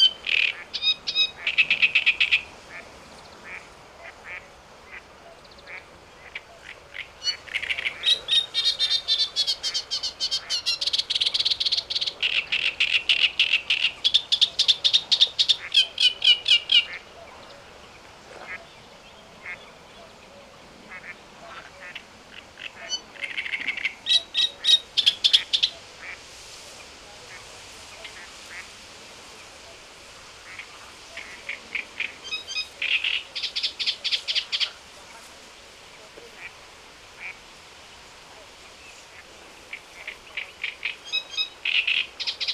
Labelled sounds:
Great Reed Warbler (Acrocephalus arundinaceus)
- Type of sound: song